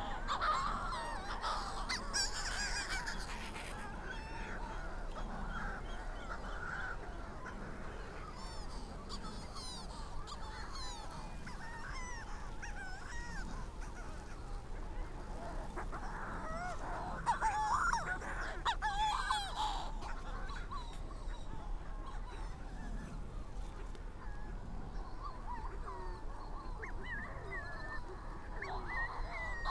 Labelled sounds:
Manx Shearwater (Puffinus puffinus)
- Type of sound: call